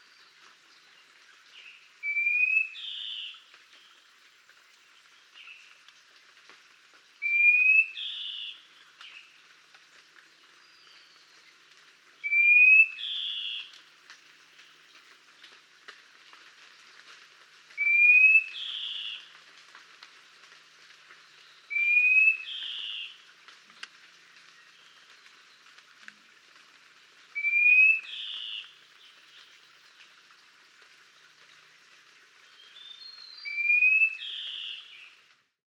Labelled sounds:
Marbled Wren-Babbler (Turdinus marmoratus)
- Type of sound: song